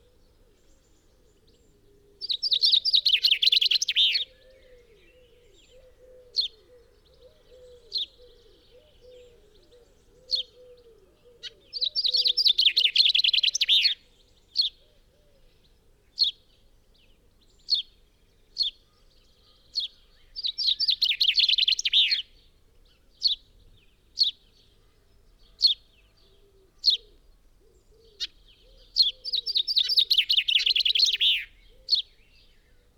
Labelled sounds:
Common Chaffinch (Fringilla coelebs)
- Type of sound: song